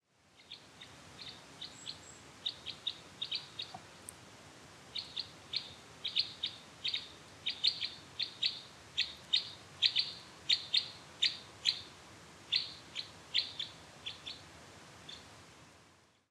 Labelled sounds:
Red Crossbill (Loxia curvirostra)
- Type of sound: flight call
- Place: Kåddis, Umeå, Västerbottens län, Sweden
- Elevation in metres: 60
- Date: 2023-07-30 06:30